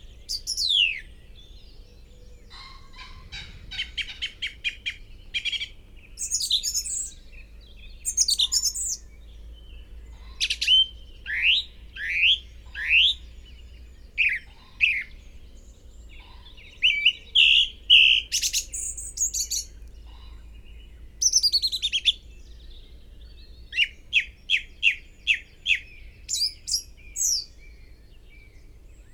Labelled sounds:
Song Thrush (Turdus philomelos)
- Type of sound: song